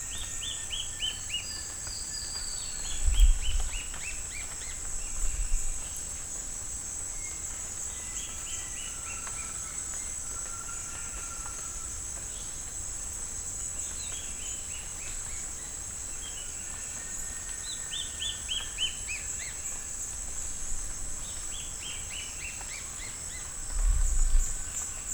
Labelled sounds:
White-flanked Antwren (Myrmotherula axillaris)
- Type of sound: song